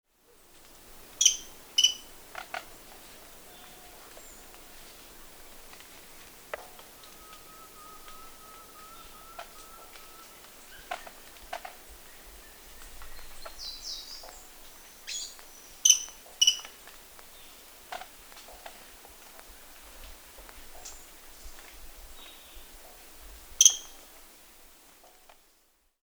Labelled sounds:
Eye-ringed Tody-Tyrant (Hemitriccus orbitatus)
- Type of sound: canto/s. mecânico
- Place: RPPN Volta Velha - Sede, Brazil
- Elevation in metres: 10
- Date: 2019-05-26 07:20